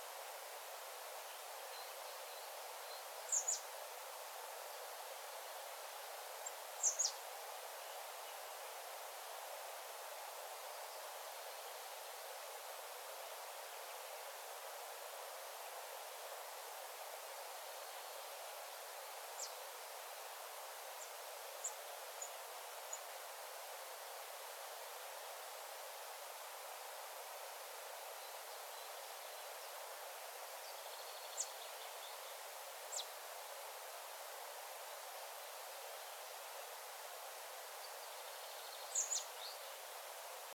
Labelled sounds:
Marsh Tit (Poecile palustris)
- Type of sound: call